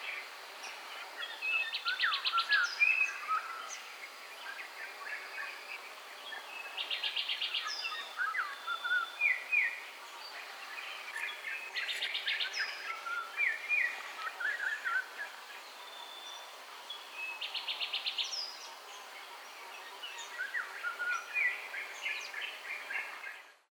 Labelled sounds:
Rwenzori Hill Babbler (Sylvia atriceps)
- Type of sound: song